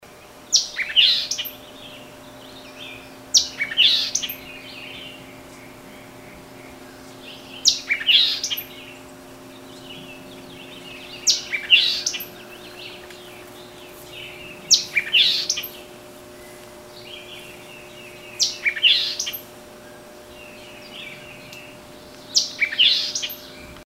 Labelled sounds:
White-eyed Vireo (Vireo griseus)
- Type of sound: song
- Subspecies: griseus
- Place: Black Oak Ridge Trail, Oak Ridge, Tennessee, United States
- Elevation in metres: 150
- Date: 2012-06-10